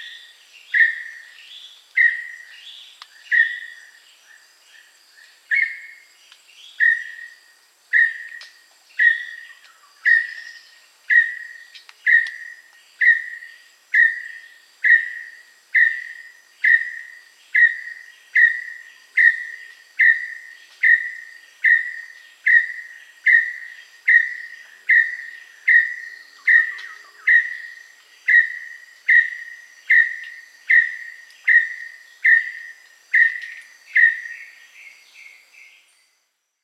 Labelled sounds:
Blue-eared Barbet (Psilopogon duvaucelii)
- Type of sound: call